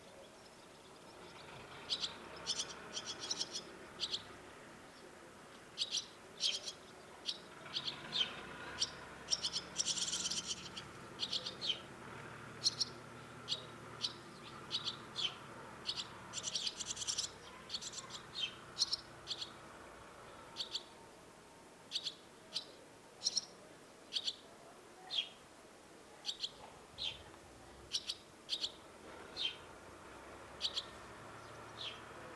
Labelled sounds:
Barn Swallow (Hirundo rustica)
- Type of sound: begging call, call
- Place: Gmina Krzemieniewo (near Bojanice), leszczyński, Wielkopolskie, Poland
- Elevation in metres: 100
- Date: 2022-08-13 14:15